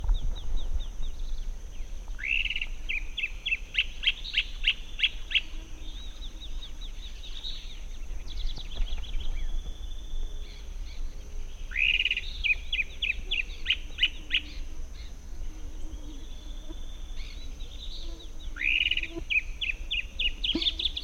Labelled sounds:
Chalk-browed Mockingbird (Mimus saturninus)
- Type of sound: song
- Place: Guayaramerin, Vaca Diez, Departamento del Beni, Bolivia
- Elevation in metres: 140
- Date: 2021-08-16 08:19
- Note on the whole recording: on roadside scrub in cerrado